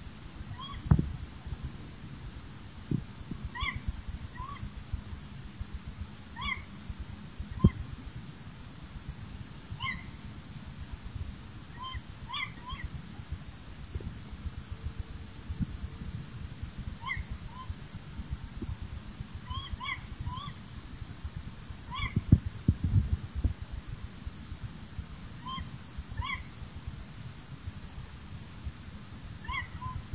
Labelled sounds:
Tawny Owl (Strix aluco)
- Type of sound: alarm call